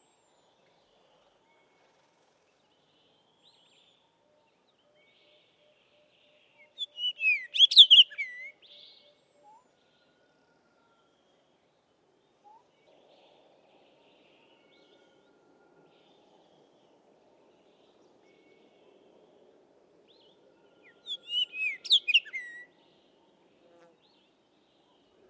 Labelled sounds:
Cape Rock Thrush (Monticola rupestris)
- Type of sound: song